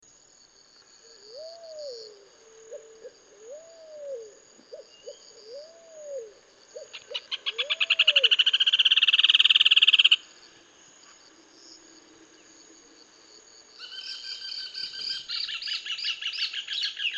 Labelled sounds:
Pale-vented Pigeon (Patagioenas cayennensis)
- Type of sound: call, song
- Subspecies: sylvestris
- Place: Barba Azul Nature Reserve, Beni, Bolivia
- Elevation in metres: 150
- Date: 2021-11-12 06:35